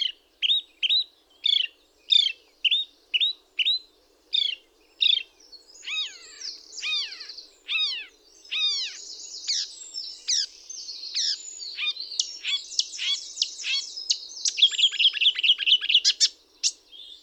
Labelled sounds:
Marsh Warbler (Acrocephalus palustris)
- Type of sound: song